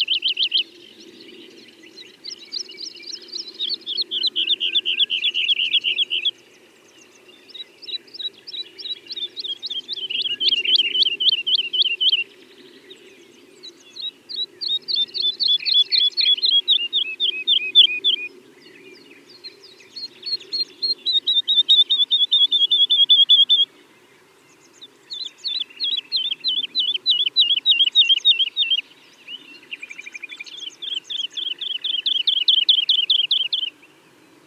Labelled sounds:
Woodlark (Lullula arborea)
- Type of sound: song